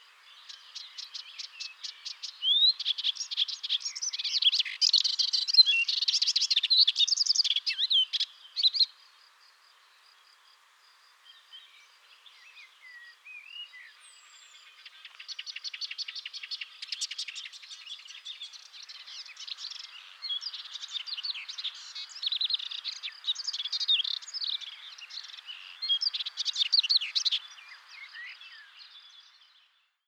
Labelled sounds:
Melodious Warbler (Hippolais polyglotta)
- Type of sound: song